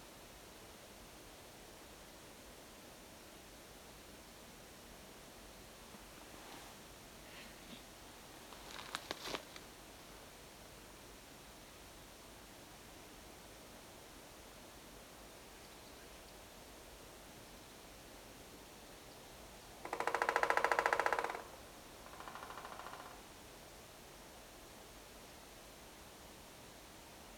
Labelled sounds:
Eurasian Three-toed Woodpecker (Picoides tridactylus)
- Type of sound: drumming